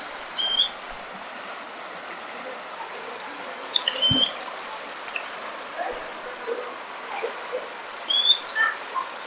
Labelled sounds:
Eared Quetzal (Euptilotis neoxenus)
- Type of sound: call
- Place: Cascada Cusarare, Creel, Chihuahua, Mexico
- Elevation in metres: 2200
- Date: 2019-09-17 10:00